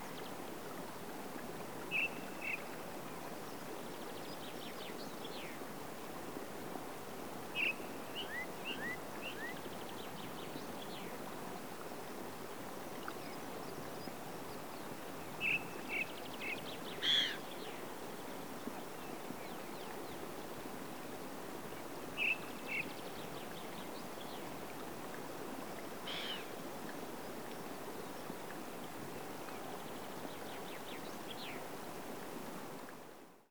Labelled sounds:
Ring Ouzel (Turdus torquatus)
- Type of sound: song